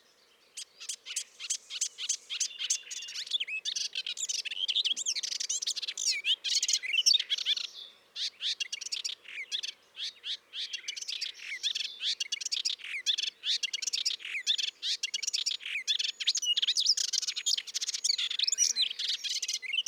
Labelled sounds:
Melodious Warbler (Hippolais polyglotta)
- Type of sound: song